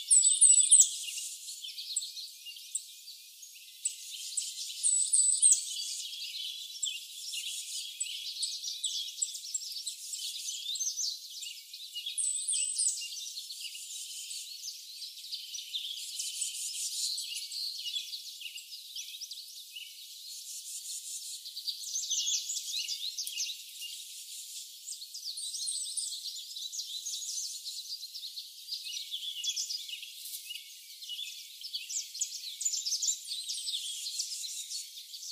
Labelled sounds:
Tufted Titmouse (Baeolophus bicolor)
- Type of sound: song